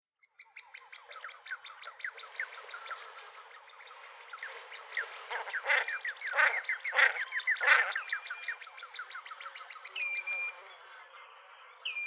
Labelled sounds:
Common Shelduck (Tadorna tadorna)
- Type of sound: call
- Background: Tureluur)
- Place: Uitkerkse polders, West-Vlaanderen, Belgium
- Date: 2007-04-07 12:10
- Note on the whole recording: Two birds, high-pitched notes are of male